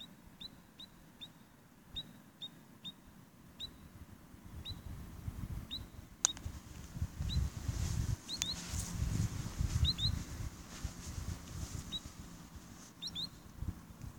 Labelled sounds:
Spotted Sandpiper (Actitis macularius)
- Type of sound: call